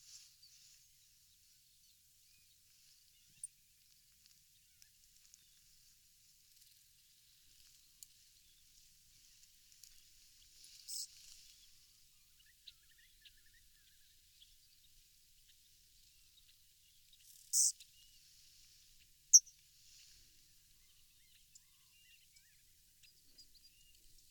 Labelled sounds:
Savannah Sparrow (Passerculus sandwichensis)
- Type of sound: call